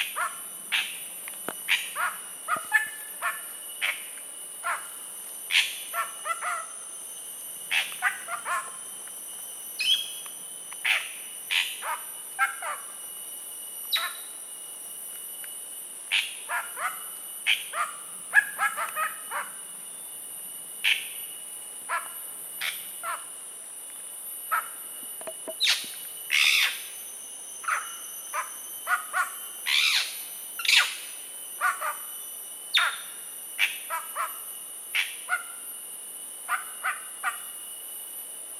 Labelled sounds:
Greater Racket-tailed Drongo (Dicrurus paradiseus)